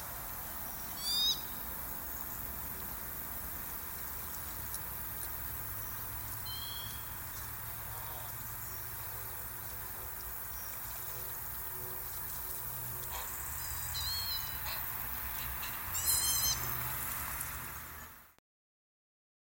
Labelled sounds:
Northern Lapwing (Vanellus vanellus)
- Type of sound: call
- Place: Genneper Parken, Eindhoven, Noord-Brabant, Netherlands
- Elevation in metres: 20
- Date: 2020-09-10 11:51